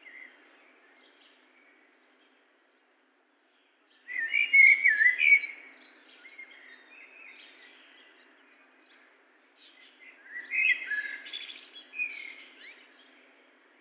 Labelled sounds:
Common Blackbird (Turdus merula)
- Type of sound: song